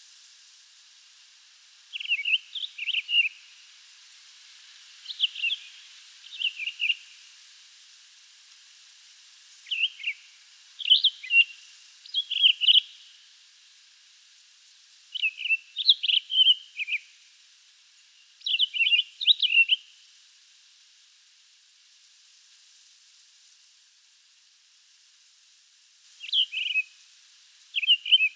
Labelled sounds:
Townsend's Solitaire (Myadestes townsendi)
- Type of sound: song